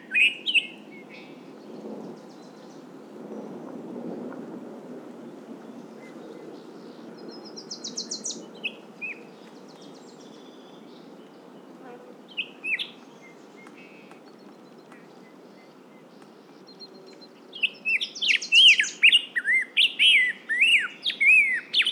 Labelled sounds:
Black-headed Grosbeak (Pheucticus melanocephalus)
- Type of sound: song